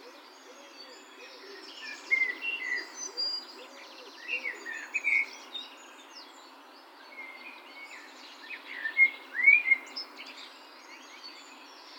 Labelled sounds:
Common Blackbird (Turdus merula)